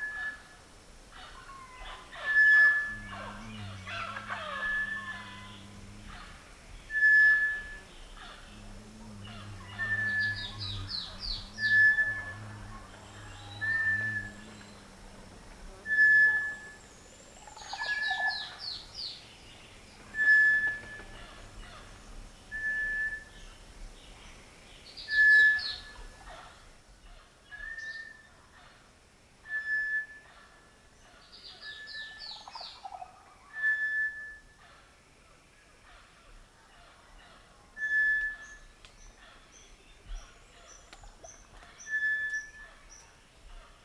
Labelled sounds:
Cinereous Tinamou (Crypturellus cinereus)
- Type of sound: song